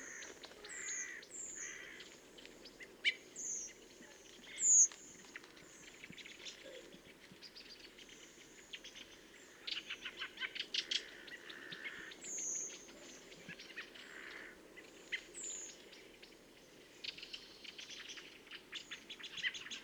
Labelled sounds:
Redwing (Turdus iliacus)
- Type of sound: flight call